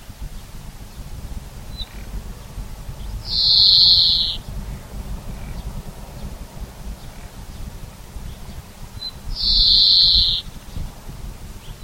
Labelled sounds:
European Greenfinch (Chloris chloris)
- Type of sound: call